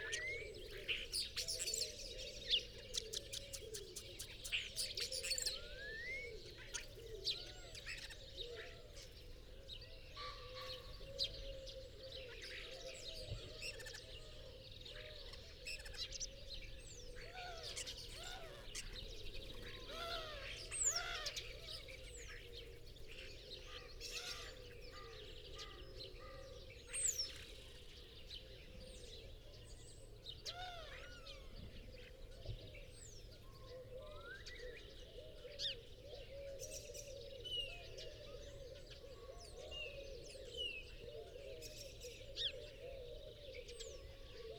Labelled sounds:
Common Starling (Sturnus vulgaris)
- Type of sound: call